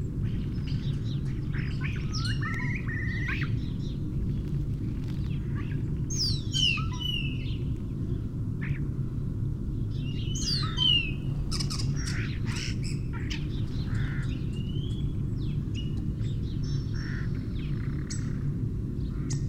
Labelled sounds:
Common Starling (Sturnus vulgaris)